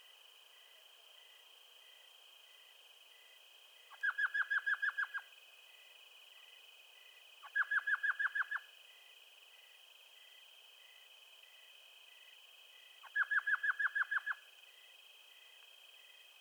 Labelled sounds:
Elf Owl (Micrathene whitneyi)
- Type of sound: song